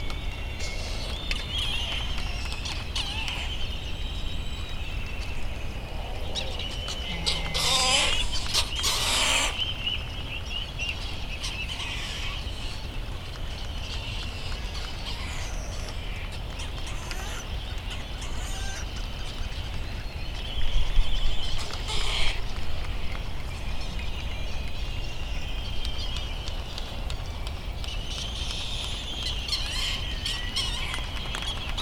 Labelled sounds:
Laysan Albatross (Phoebastria immutabilis)